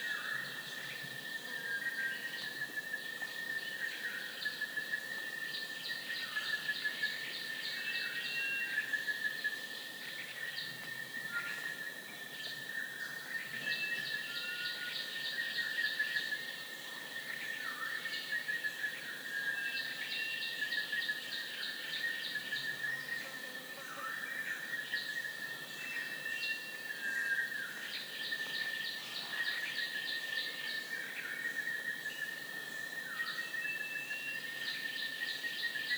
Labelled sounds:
Green-breasted Pitta (Pitta reichenowi)
- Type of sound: flight call